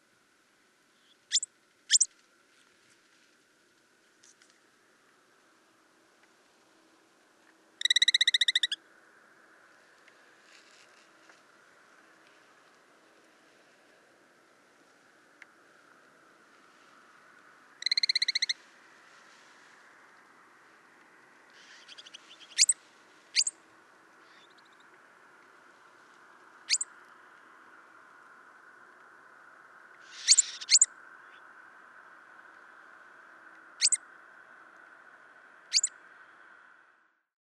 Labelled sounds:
Henderson's Ground Jay (Podoces hendersoni)
- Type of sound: call